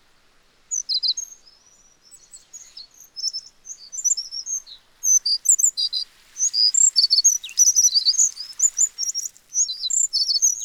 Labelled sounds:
Plumbeous Water Redstart (Phoenicurus fuliginosus)
- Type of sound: song